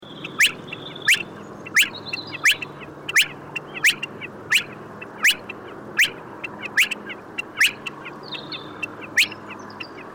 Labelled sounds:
Spotted Crake (Porzana porzana)
- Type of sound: song
- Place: Borlänge, Borlänge Municipality, Dalarnas län, Sweden
- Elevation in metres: 140
- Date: 2017-05-25 23:00
- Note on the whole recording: Sony DAT PCM-M1 digital tape recorder, mounted with TELINGA Pro III and the Stereo Parabolic Microphone. Processed in Adobe Audition/noise reduction used